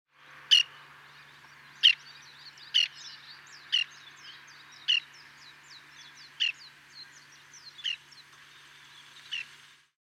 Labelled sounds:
Black-naped Tern (Sterna sumatrana)
- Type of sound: call
- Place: Ishigaki-jima, south-west coast, Japan
- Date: 2015-05-26 9:30